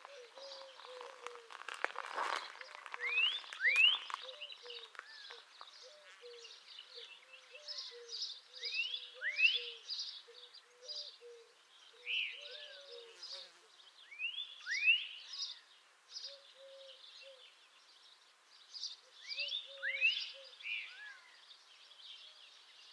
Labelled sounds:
Pyrrhuloxia (Cardinalis sinuatus)
- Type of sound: song